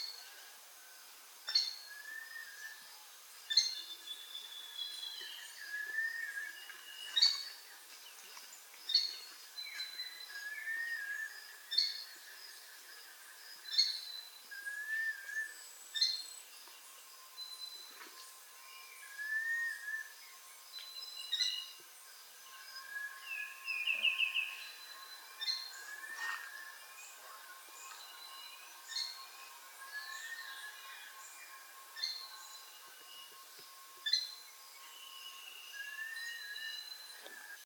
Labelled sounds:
Rufous-tailed Flatbill (Ramphotrigon ruficauda)
- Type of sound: dawn song